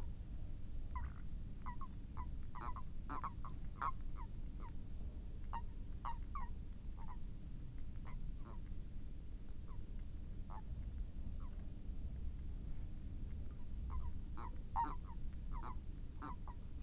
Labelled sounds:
Common Toad (Bufo bufo)
- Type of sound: advertisement call